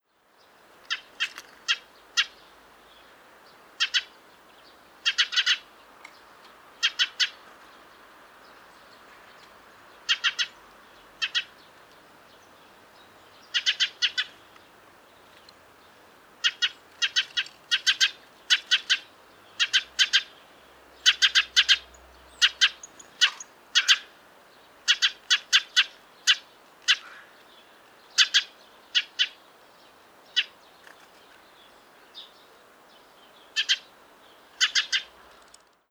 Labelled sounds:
Eurasian Tree Sparrow (Passer montanus)
- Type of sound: call
- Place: Tartu, Tartu City, Tartu maakond, Estonia
- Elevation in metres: 70
- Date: 2021-01-19 11:00
- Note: Chet calls. HPF, NR